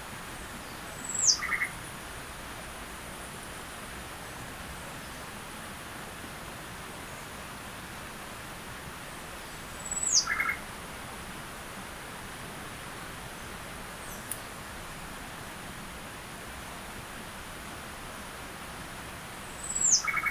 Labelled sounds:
Bay Wren (Cantorchilus nigricapillus)